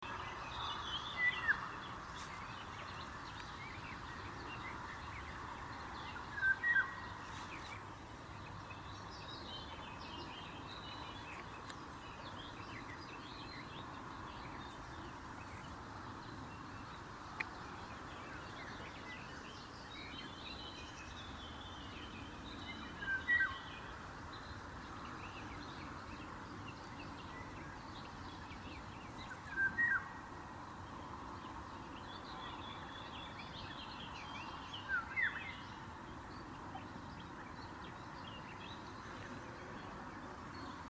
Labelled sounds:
Eurasian Golden Oriole (Oriolus oriolus)
- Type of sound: song
- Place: Handschuhsheimer Feld, (near Heidelberg), Baden-Württemberg, Germany
- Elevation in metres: 110
- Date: 2019-07-07 06:31